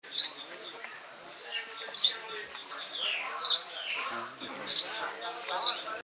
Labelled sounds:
Greenish Warbler (Phylloscopus trochiloides)
- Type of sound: call
- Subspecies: trochiloides
- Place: Kaziranga National Park entrance gate, Assam, India
- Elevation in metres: 80
- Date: 2012-11-24 07:30
- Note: One bird seen moving through the low trees lining the road as we waited at the gate to drive into the park